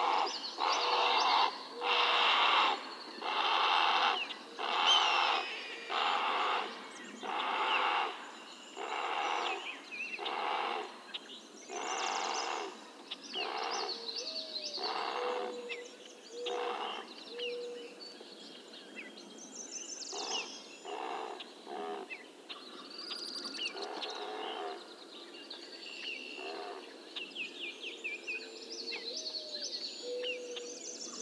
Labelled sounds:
Great Blue Heron (Ardea herodias)
- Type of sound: alarm call